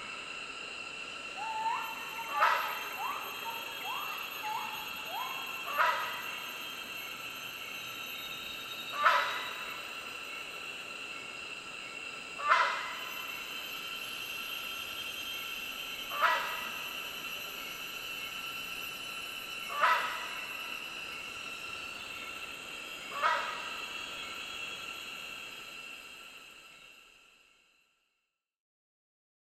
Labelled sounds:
Rhinoceros Hornbill (Buceros rhinoceros)
- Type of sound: call